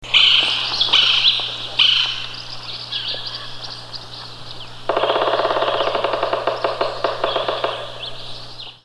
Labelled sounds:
Jamaican Woodpecker (Melanerpes radiolatus)
- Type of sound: call
- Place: Marshall's Pen, Mandeville, Jamaica
- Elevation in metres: 20
- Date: 1996-04-03 06:30